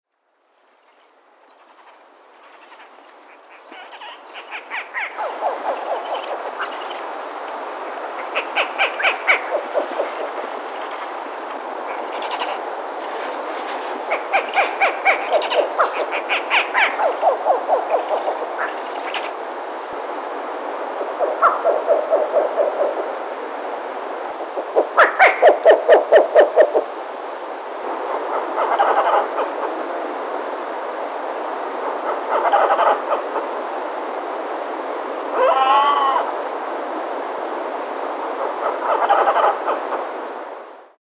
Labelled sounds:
Rufous-legged Owl (Strix rufipes)
- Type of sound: song
- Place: PN Lanin-Paso Tromen, Neuquen, Argentina
- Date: 2004-04-02